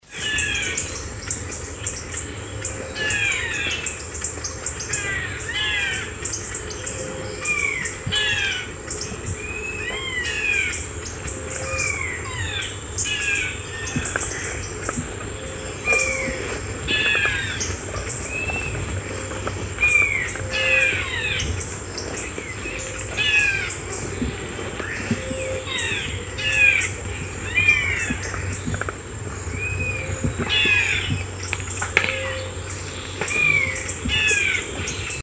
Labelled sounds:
Slate-colored Grosbeak (Saltator grossus)
- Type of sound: call
- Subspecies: saturatus
- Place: Los Ríos: 'Río Palenque Science Center', Ecuador
- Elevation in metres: 200
- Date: 1997-07-28 09:15